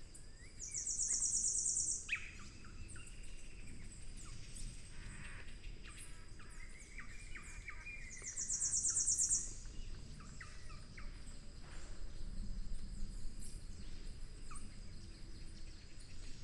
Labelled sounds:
Temminck's Seedeater (Sporophila falcirostris)
- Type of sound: song